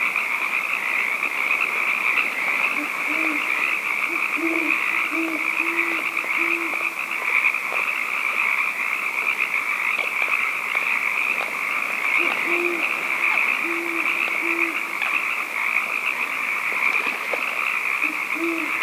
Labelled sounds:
Great Horned Owl (Bubo virginianus)
- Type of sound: song